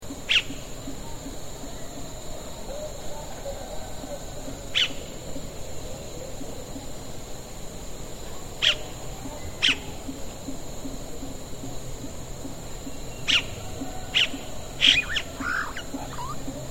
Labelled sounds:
Yellow-rumped Cacique (Cacicus cela)
- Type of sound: call
- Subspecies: cela
- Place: Rurrenabaque, Beni, Bolivia
- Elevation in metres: 200
- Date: 1996-10-03 18:06
- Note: Single bird, foraging